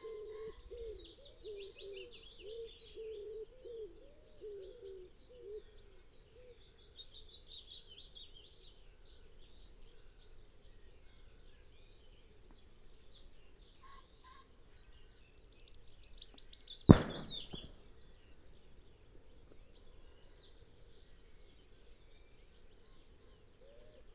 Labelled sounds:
Willow Warbler (Phylloscopus trochilus)
- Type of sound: song